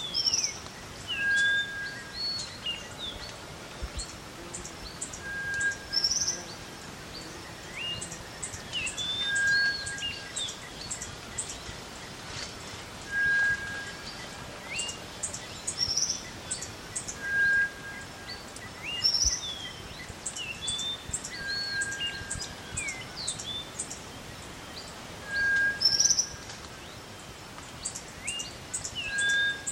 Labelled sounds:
Cinereous Tinamou (Crypturellus cinereus)
- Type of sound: song